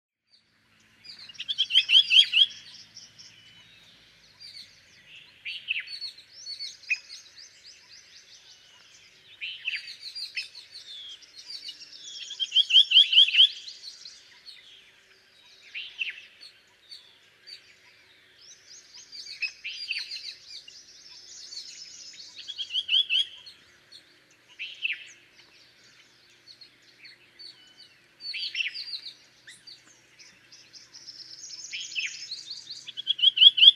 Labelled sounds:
Black-headed Cuckooshrike (Lalage melanoptera)
- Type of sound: song
- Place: Udawalawa area, Sri Lanka
- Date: 2016-03-28 10:00